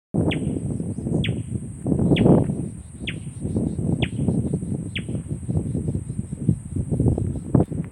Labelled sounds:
Grey Wren-Warbler (Calamonastes simplex)
- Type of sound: song
- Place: Oldoinyo Sambu, Arusha, Tanzania
- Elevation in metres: 1400
- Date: 2020-02-08 13:59